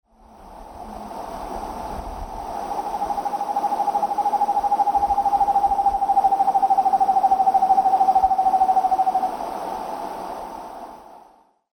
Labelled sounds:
Foothill Screech Owl (Megascops roraimae)
- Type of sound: song
- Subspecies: napensis
- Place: Zamora-Chinchipe: Mirador, Cordillera del Condor, Ecuador
- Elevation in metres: 1450